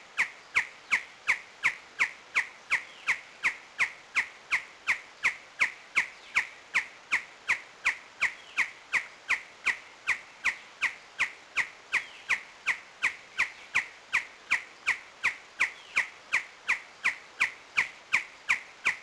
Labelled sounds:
Rufous-vented Tapaculo (Scytalopus femoralis)
- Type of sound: song